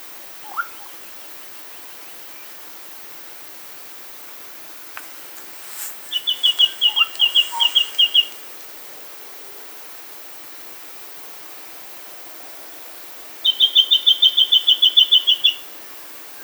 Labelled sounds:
Jacky Winter (Microeca fascinans)
- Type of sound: song